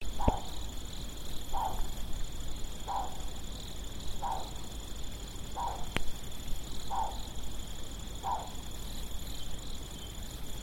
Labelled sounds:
Wallace's Scops Owl (Otus silvicola)
- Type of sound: call
- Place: Ranamese lake, Indonesia
- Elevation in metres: 1300
- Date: 2015-10-06 19:30